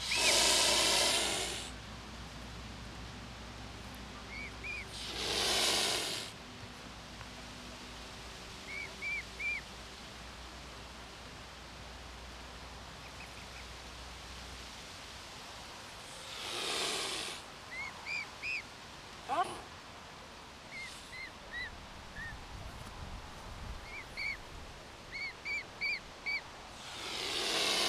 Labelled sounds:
Mute Swan (Cygnus olor)